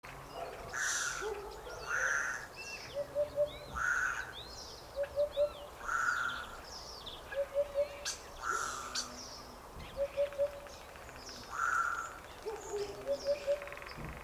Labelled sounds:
Eurasian Hoopoe (Upupa epops)
- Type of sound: alarm call, song
- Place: Lerik, Ardabil Province, Azerbaijan
- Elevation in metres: 2200
- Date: 2019-04-09 06:00